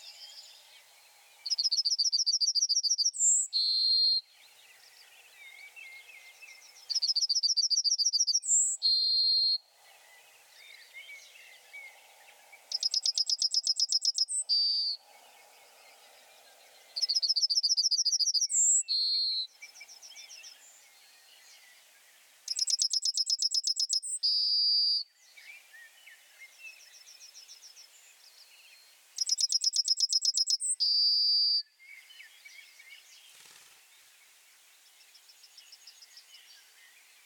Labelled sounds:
Yellowhammer (Emberiza citrinella)
- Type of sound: song